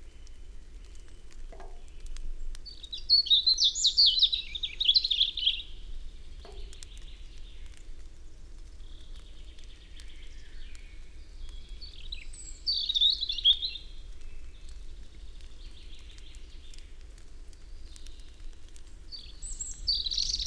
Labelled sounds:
European Robin (Erithacus rubecula)
- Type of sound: song